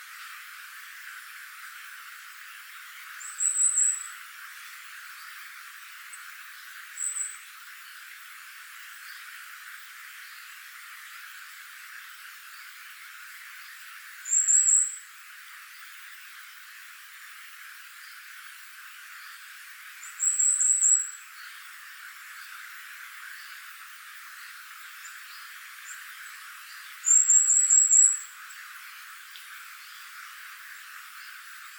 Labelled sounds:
Goldcrest (Regulus regulus)
- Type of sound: call